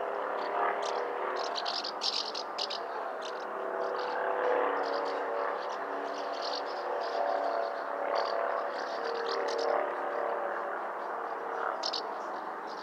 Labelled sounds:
Common House Martin (Delichon urbicum)
- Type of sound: flight call